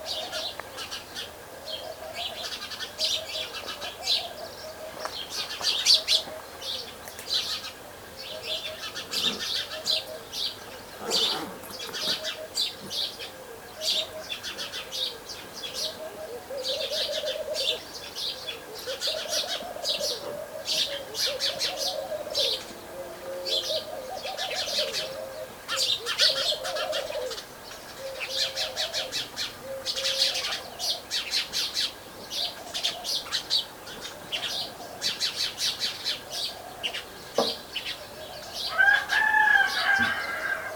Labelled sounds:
House Sparrow (Passer domesticus)
- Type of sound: call